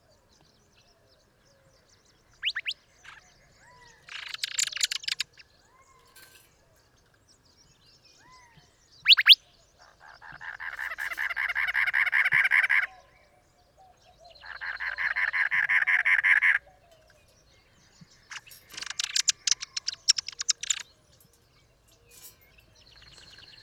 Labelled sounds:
Curve-billed Thrasher (Toxostoma curvirostre)